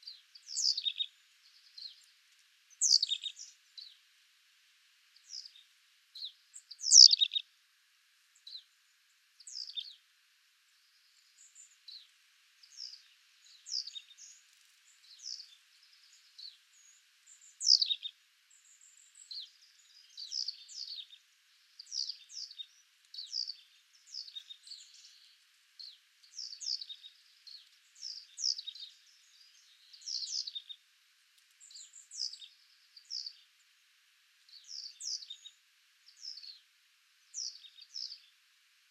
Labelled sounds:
Mexican Chickadee (Poecile sclateri)